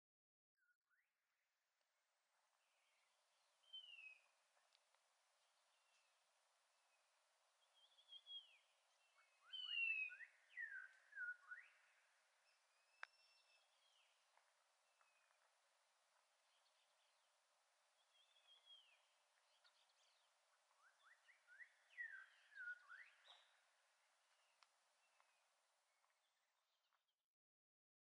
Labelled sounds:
Striated Laughingthrush (Grammatoptila striata)
- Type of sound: call
- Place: Jabarkhet (Mussoorie), Dehradun, Uttarakhand, India
- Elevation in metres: 2200
- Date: 2017-10-21 07:00
- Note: Bird was calling from undergrowth consisting of Berberis sp. and Viburnum sp. in mixed, stunted Oak-Rhododendron, on a steep, N-facing hillside. Weather was cold (10-12 deg. C) and clear